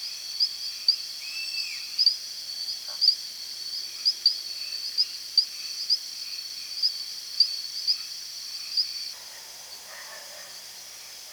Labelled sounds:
Striped Owl (Asio clamator)
- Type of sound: song